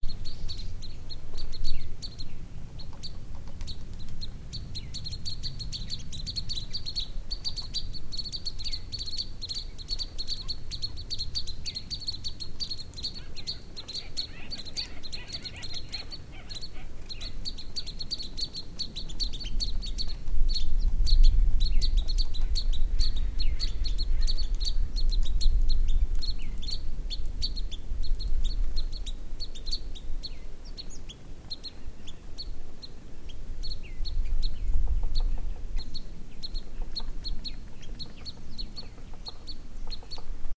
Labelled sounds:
Pygmy Nuthatch (Sitta pygmaea)
- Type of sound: call
- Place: Meadow Information Center, Laguna Mountains, California, United States
- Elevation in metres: 1700
- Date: 2014-01-28 08:00